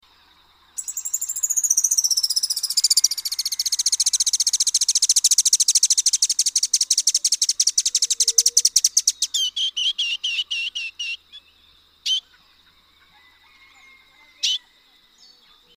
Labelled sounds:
Chiriqui Yellowthroat (Geothlypis chiriquensis)
- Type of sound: call
- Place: San Joaquin Marsh, San Vito, Puntarenas, Costa Rica
- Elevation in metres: 1100
- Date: 2011-02-08 06:10
- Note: response to playback of XC71502, from a female bird; two call types in this cut